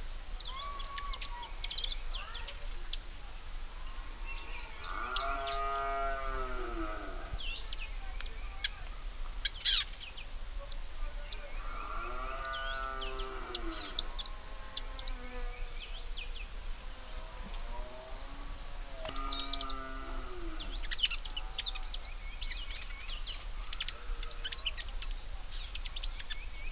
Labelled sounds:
Regal Sunbird (Cinnyris regius)